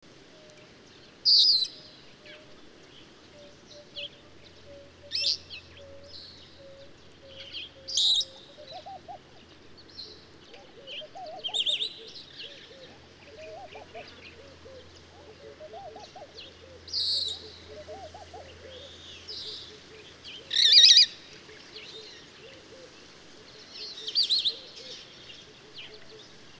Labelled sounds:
Senegal Parrot (Poicephalus senegalus)
- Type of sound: call
- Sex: male
- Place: Foundiougne, Fatick, Senegal
- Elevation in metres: 0
- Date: 2007-01-28 18:00